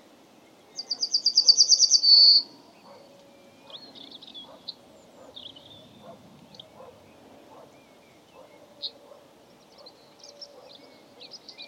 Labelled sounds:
Yellowhammer (Emberiza citrinella)